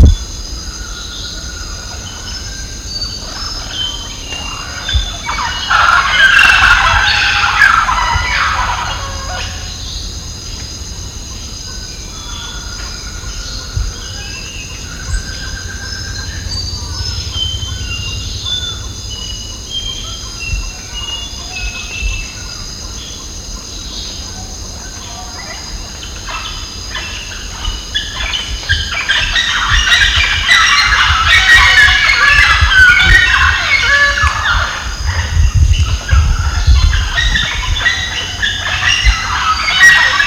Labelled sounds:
Northern Nightingale-Wren (Microcerculus philomela)
- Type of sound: song